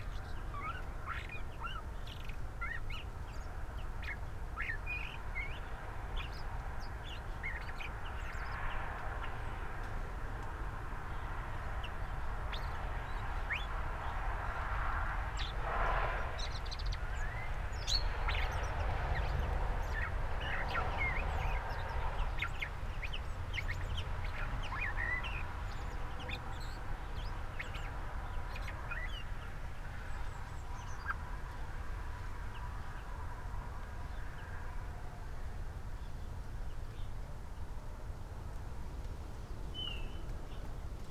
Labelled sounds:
Common Blackbird (Turdus merula)